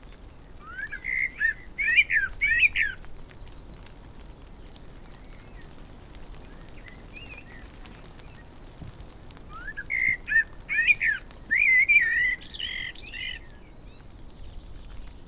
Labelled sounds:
Common Blackbird (Turdus merula)
- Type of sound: song